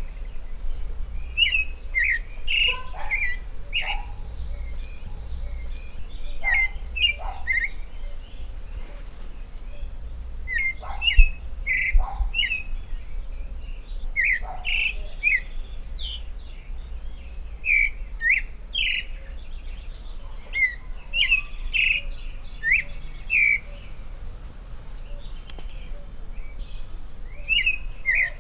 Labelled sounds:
Creamy-bellied Thrush (Turdus amaurochalinus)
- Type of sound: song